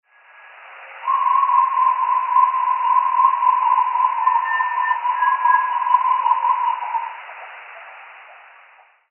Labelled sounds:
Green Ibis (Mesembrinibis cayennensis)
- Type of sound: song
- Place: La Pedregoza, Puerto Carreño, Vichada, Colombia
- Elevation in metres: 60
- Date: 2013-01-07 05:00